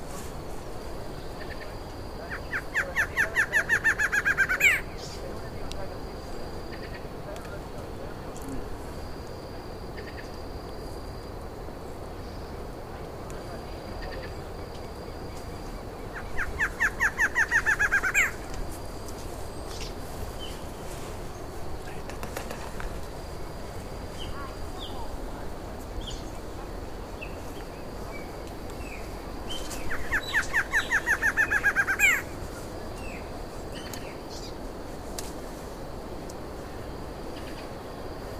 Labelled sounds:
Barred Antshrike (Thamnophilus doliatus)
- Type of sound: song